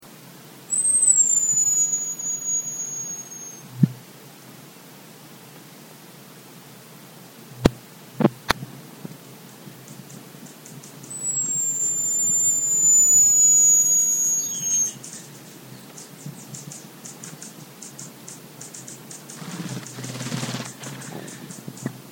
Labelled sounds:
Barred Fruiteater (Pipreola arcuata)
- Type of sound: Calls. Wing sound
- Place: Old rd Cochabamba - V. Tunari, Camp 1; Carrasco NP, Cochabamba, Bolivia
- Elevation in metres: 2500
- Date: 1996-06-29 7:35
- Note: A male. 2nd call after playback